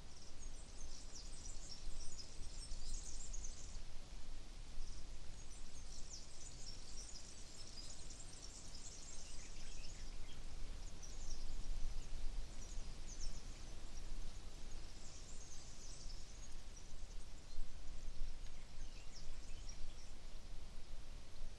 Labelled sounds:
European Serin (Serinus serinus)
- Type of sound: song